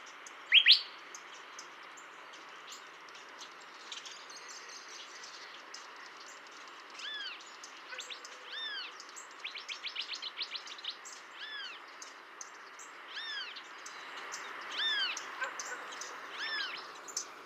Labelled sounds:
Curve-billed Thrasher (Toxostoma curvirostre)
- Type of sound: call